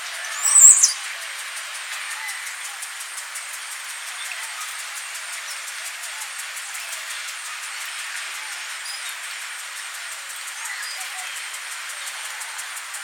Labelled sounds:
Bronzed Cowbird (Molothrus aeneus)